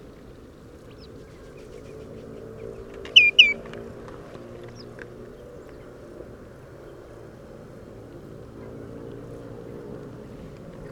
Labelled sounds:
Common Greenshank (Tringa nebularia)